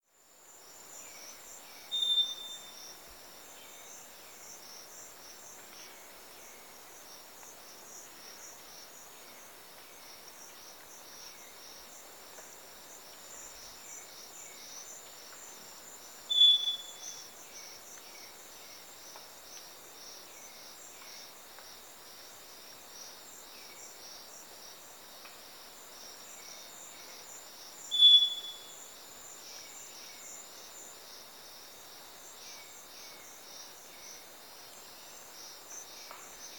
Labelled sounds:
Wing-banded Wren (Microcerculus bambla)
- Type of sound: song
- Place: BDFFP, Amazonas state, Brazil
- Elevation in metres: 110